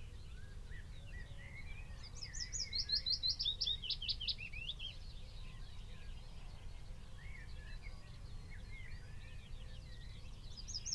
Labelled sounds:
Willow Warbler (Phylloscopus trochilus)
- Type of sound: song